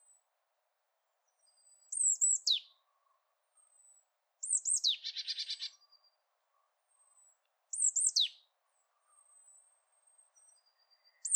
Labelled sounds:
Marsh Tit (Poecile palustris)
- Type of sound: call
- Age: adult
- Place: Oder-Spree (near Storkow (Mark)), Brandenburg, Germany
- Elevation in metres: 40
- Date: 2024-01-29 12:02